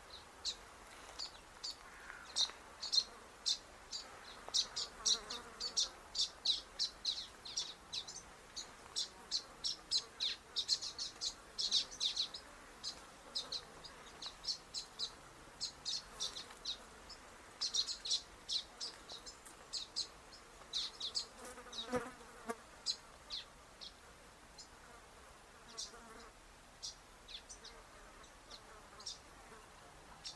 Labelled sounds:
Common Waxbill (Estrilda astrild)
- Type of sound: call